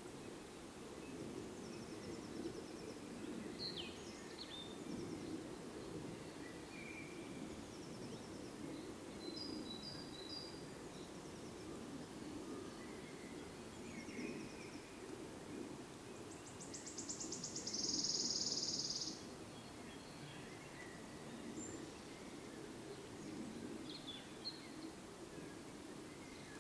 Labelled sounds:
Wood Warbler (Phylloscopus sibilatrix)
- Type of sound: song